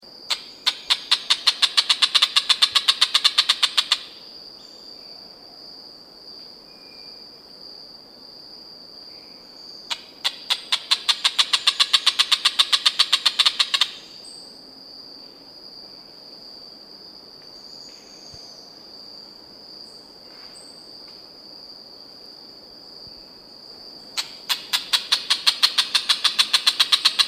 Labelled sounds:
Guttulate Foliage-gleaner (Syndactyla guttulata)
- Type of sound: song
- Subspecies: guttulata
- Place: Henri Pittier NP, Aragua, Venezuela
- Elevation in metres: 1100
- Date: 2009-02-27